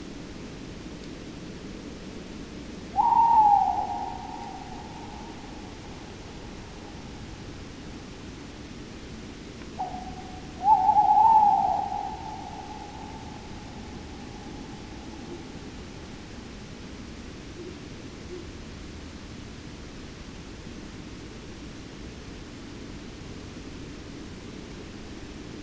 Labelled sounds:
Tawny Owl (Strix aluco)
- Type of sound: song